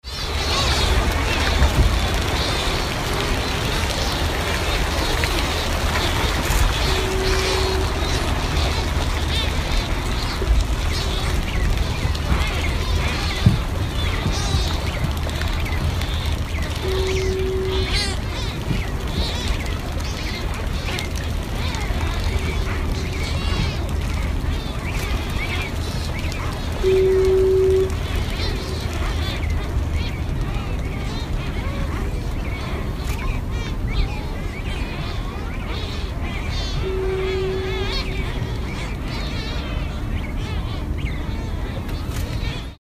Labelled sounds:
Sooty Shearwater (Ardenna grisea)
- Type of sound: call
- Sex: female, male
- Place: offshore Half Moon Bay, San Mateo County, California, United States
- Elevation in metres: 0
- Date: 2017-09-02 08:00
- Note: Recorded with iPhone during a Shearwater Journey's pelagic trip aboard The New Captain Pete. A large flock, 1000+, of Sooty Shearwater were sitting on the water, all making noise. There did not seem to be any threat, and the birds were not aggressive with one another - they were just yak yak yaking. Common Murre father and chick calls are mixed in there, as is the foghorn of Pillar Point. The birds were packed on the water in a clean edged group with perhaps three or four birds per square meter of undulating ocean. Debi Shearwater, leading the pelagic, said she had never heard Sooty Shearwaters make this kind of commotion before when not at their breeding grounds; she has 42 years experience at sea. The original recording on the iPhone was coverted into a MP3. I used Sony Acid to pump up the signal and to fade-in/fade-out the clip. Sooty Shearwater gather in vast numbers along the California Coast, especially Monterey Bay to Half Moon Bay, arriving in August, leaving in October. They feed heavily on available baitfish and squid before leaving for breeding grounds off New Zealand. This noisy raft of birds appeared to be well fed - they were close inshore and uninterested in getting off the water as the boat drifted by. Skipper Dennis was kind enough to cut the engines so we could try to record the birds. Unfortunately, I was not carrying my standard Sennheiser shotgun and Marantz deck - the voice memo app was my fallback